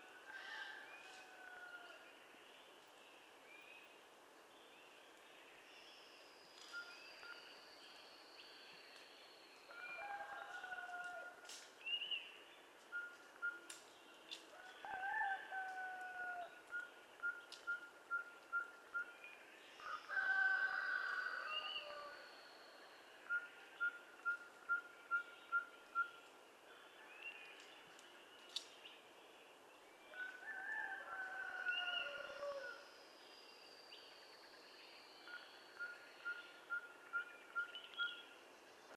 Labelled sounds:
Colima Pygmy Owl (Glaucidium palmarum)
- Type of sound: song